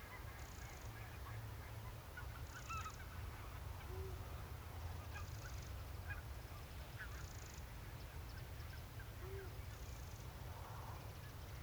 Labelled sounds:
Eurasian Eagle-Owl (Bubo bubo)